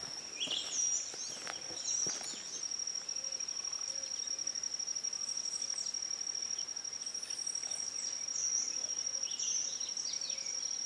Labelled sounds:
Ochre-lored Flatbill (Tolmomyias flaviventris)
- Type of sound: song
- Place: Cidelândia, Reserva da Suzano, Maranhão: BR, Brazil
- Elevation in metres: 320
- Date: 2022-12-03 9:26